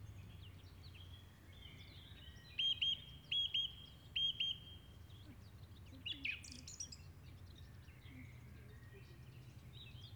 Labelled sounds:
Song Thrush (Turdus philomelos)
- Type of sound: song